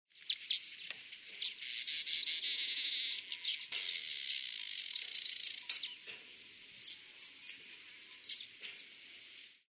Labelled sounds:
Southern Red Bishop (Euplectes orix)
- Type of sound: call
- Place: Zaagkuildrift road to Kgomo-Kgomo, Gauteng, South Africa
- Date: 2013-02-02 11:00